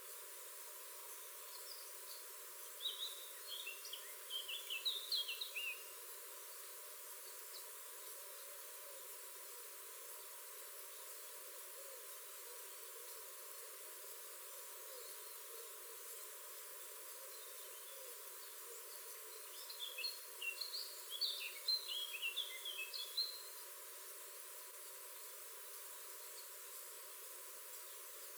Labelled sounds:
Eurasian Blackcap (Sylvia atricapilla)
- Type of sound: song
- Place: Bobingen / Schwettinger -in Bayern, Germany
- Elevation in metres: 516
- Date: 2018-07-19
- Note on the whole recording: at a little heath with trees and bushes ...recorded with a cheap chinese audio-spystick, that was fastened there, at a chain-link fence of a afforest area, ....20 cm above ground ... "...so at this place are quite loud to hear various grasshoppers : ...mainly e.g.: upland green grasshopper [Tettigonia cantans] -- & : meadow grasshopper [Pseudochorthippus parallelus, syn.: Chorthippus parallelus] .. -sound was trapped- .. for 3 days --Wednesday 18.07. - Saturday 21.07.2018 -- place: (( KUSApoleWOIDsanktuAT037 )) . -....(( SANKTU-Hege!! )) date/time now: > ... {{starts at Wednesday 18.07.2018 at late evening}} ...till noon Thursday 19.07.2018 the analyze of these birds, so isn't shure...cause all NOT SEEN ! here: background noise can be some times: traffic noise & plane & rodent & rattl of the fence . ... all birds of this timer-session ---heath 07.2018--- see here . ... hearing the sound: in this id you can use headspeakers .... regulate volume not too loud .... ... plus my former recordings at this place - heath -are here